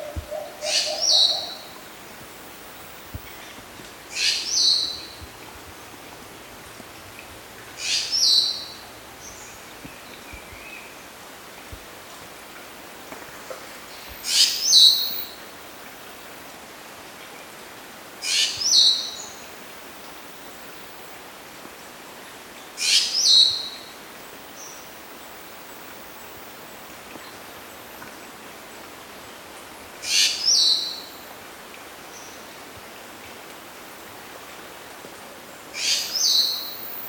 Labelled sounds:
Tablas Drongo (Dicrurus menagei)
- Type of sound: song